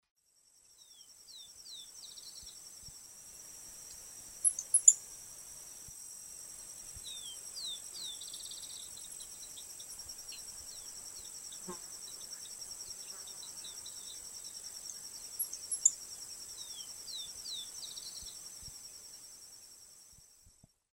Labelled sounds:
Crested Doradito (Pseudocolopteryx sclateri)
- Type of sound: song
- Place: Estancia El Potrero (alrededores Puerto Unzue), Gualeguaychu_Entre Rios, Argentina
- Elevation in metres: 30
- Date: 2008-11-25